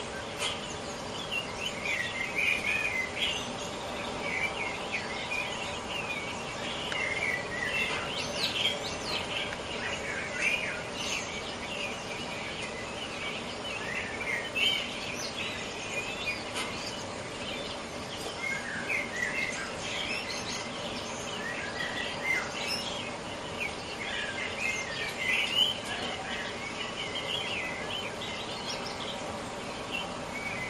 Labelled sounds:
Song Thrush (Turdus philomelos)
- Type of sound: song